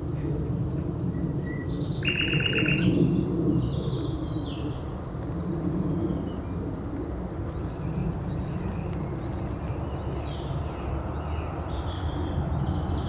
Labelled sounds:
Common Nightingale (Luscinia megarhynchos)
- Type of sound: song